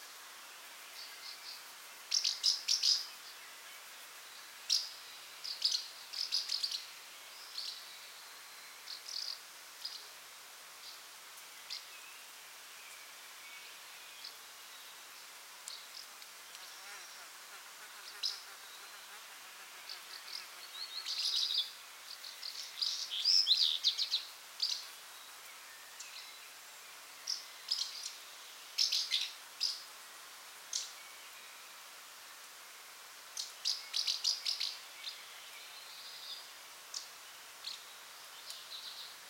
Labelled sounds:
Common House Martin (Delichon urbicum)
- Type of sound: call
- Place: Rougon, Alpes-de-Haute-Provence, Provence-Alpes-Côte d'Azur, France
- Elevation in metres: 1100
- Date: 2019-07-05 08:00
- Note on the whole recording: close to a rock face